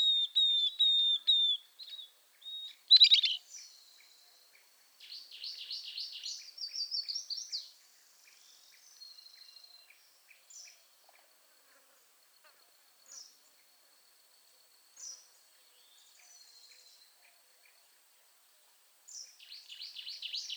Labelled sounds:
Northern Beardless Tyrannulet (Camptostoma imberbe)
- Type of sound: call